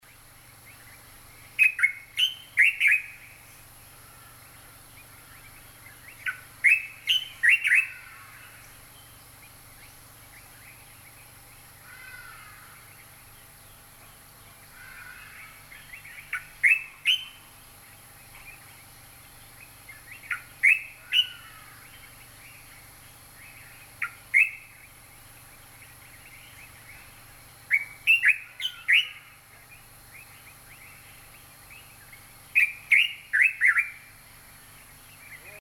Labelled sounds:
Dark-capped Bulbul (Pycnonotus tricolor)
- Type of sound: song
- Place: Mpala Safari Lodge, South Africa
- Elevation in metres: 360
- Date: 2018-11-09 06:00